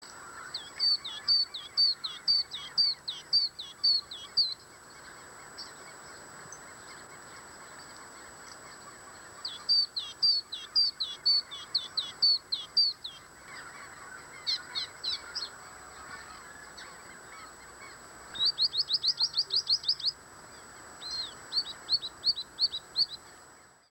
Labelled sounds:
Masked Gnatcatcher (Polioptila dumicola)
- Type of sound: song
- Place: Reserva Biológica do Mato Grande - Arroio Grande, Rio Grande do Sul, Brazil
- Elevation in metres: 0
- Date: 2008-07-17 07:45